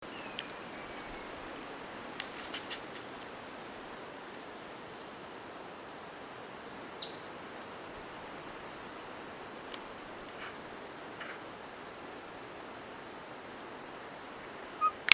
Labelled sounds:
Ash-throated Casiornis (Casiornis fuscus)
- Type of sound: song
- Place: Santana do Ricaho-MG, Brazil
- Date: 2012-07-20 11:00
- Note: Espécie registrada no Parque Nacional da Serra do Cipó